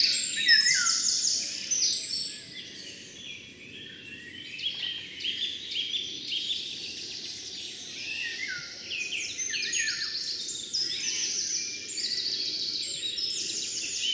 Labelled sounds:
Eurasian Golden Oriole (Oriolus oriolus)
- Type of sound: call, song
- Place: Les Bréviaires, Yvelines, Île-de-France, France
- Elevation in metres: 170
- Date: 2020-05-24 06:00